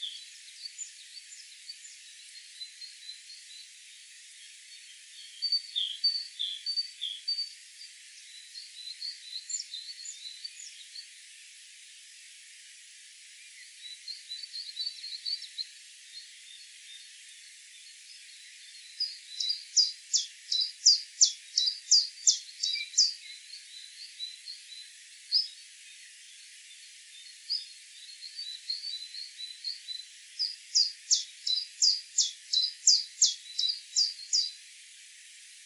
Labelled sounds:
Great Tit (Parus major)
- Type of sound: song